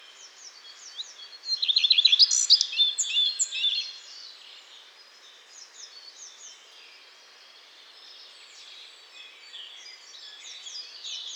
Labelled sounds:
Common Redstart (Phoenicurus phoenicurus)
- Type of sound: song
- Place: Davron, Yvelines, Île-de-France, France
- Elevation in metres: 110
- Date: 2020-04-18 07:00